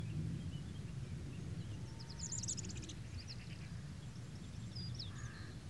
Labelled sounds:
Meadow Pipit (Anthus pratensis)
- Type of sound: flight call
- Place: Derrynafinnia, County Cork, Ireland
- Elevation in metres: 0
- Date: 2022-06-07 08:00